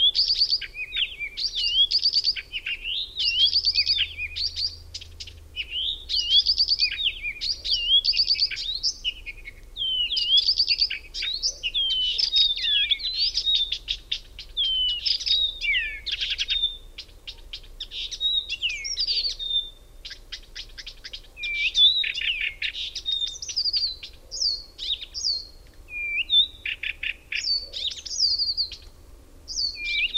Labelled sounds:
Blyth's Reed Warbler (Acrocephalus dumetorum)